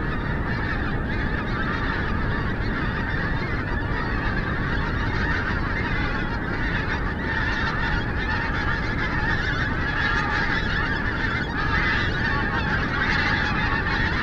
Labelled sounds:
Pink-footed Goose (Anser brachyrhynchus)